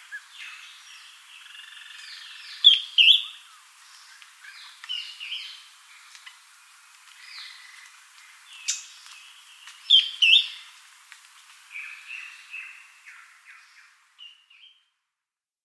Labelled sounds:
Ferruginous Antbird (Drymophila ferruginea)
- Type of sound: song